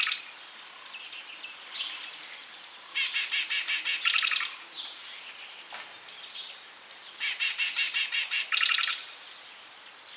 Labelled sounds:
Rattling Cisticola (Cisticola chiniana)
- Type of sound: song